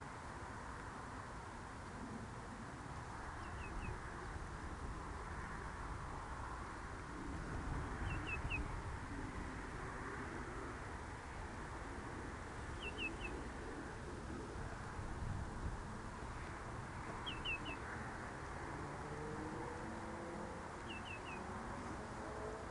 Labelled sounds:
Common Greenshank (Tringa nebularia)
- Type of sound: flight call
- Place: Hochfläche östlich Hochdorf an der Enz bei Ludwigsburg, Baden-Württemberg, Germany
- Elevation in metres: 340
- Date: 2019-10-13 12:57
- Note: Ausgiebig über dem Beobachtungsplatz rufend, dann ungefähr nach Nordwesten ziehend